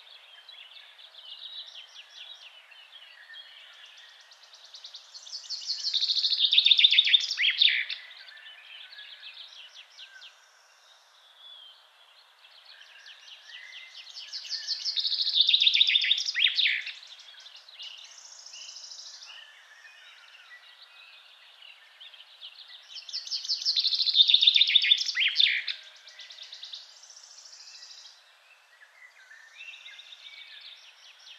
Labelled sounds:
Common Chaffinch (Fringilla coelebs)
- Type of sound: song